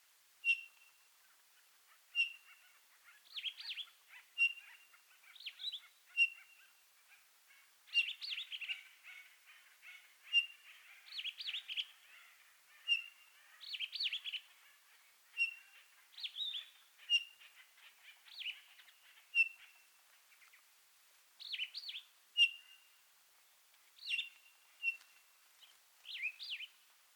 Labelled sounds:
Townsend's Solitaire (Myadestes townsendi)